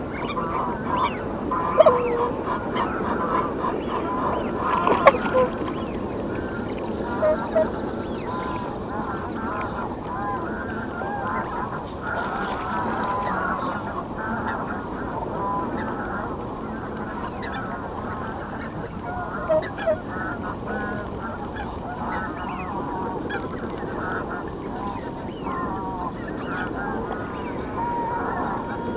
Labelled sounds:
Tundra Swan (Cygnus columbianus)